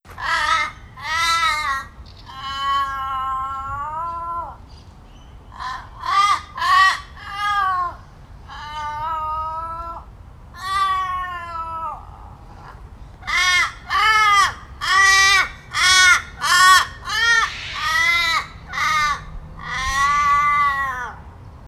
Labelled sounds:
Australian Raven (Corvus coronoides)
- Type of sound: call
- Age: adult
- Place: Lyons, Australian Capital Territory, Australia
- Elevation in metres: 600
- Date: 2021-02-13 08:00
- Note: Calling for a long time while perched in a pine tree